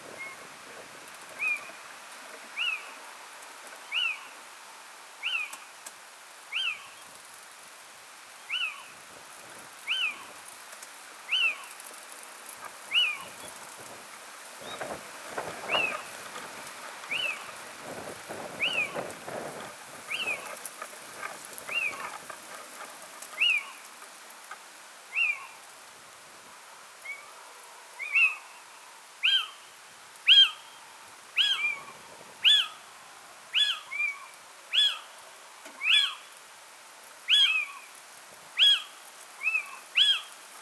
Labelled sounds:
Little Owl (Athene noctua)
- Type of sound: call, song
- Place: Villepreux, Yvelines, Île-de-France, France
- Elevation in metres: 80
- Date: 2020-03-23 00:00